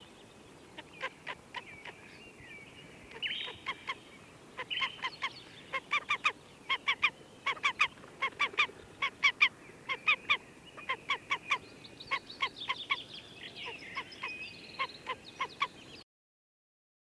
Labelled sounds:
Horned Grebe (Podiceps auritus)
- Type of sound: call
- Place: Highland, Scotland, United Kingdom
- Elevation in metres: 220
- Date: 1993-04-10 06:30